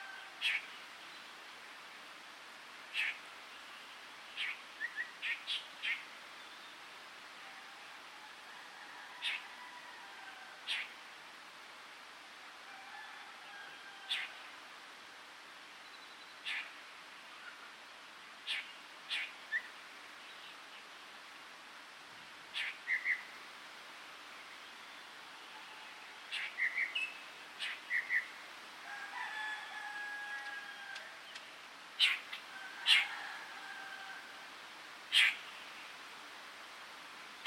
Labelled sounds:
Southern Marquesan Reed Warbler (Acrocephalus mendanae)